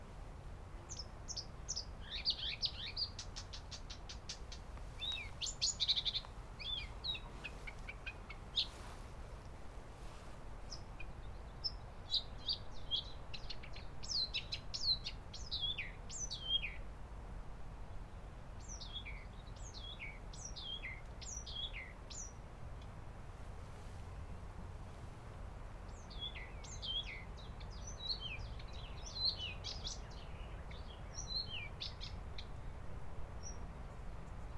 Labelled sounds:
Blyth's Reed Warbler (Acrocephalus dumetorum)
- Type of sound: song
- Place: Grenen, Skagen, Frederikshavn Municipality, North Denmark Region, Denmark
- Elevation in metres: 0
- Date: 2022-05-24 17:15